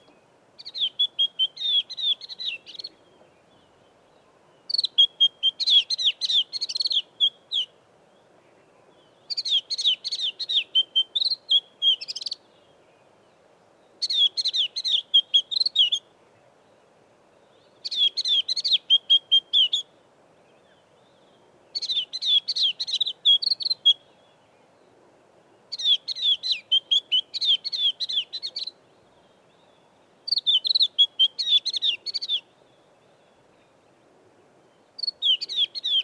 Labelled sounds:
White-browed Scrub Robin (Cercotrichas leucophrys)
- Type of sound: song
- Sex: male
- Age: adult
- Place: Makana Local Municipality (near Makhanda), Western District, Eastern Cape, South Africa
- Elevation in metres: 220
- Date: 2021-07-28 08:00
- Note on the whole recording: Scrub Robin singing from the top of a bush in the early morning on a warm, calm morning in winter